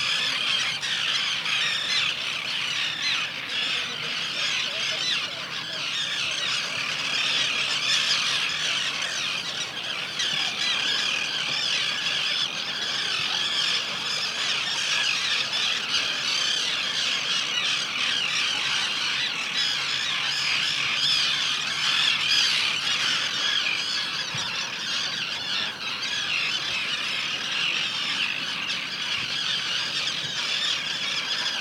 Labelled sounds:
Common Tern (Sterna hirundo)